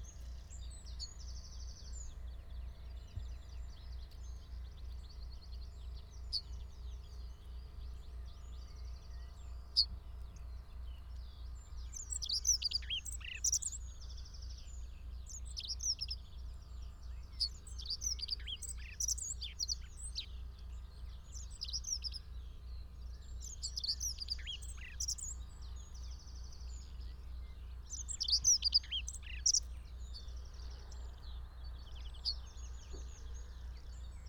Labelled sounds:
Dunnock (Prunella modularis)
- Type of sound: song